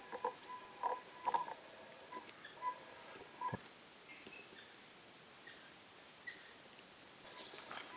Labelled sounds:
Turquoise Tanager (Tangara mexicana)
- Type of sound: song
- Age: adult
- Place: Sinop, Mato Grosso, Rio azul, Brazil
- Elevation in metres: 320
- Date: 2022-09-23 17:51
- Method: in the hand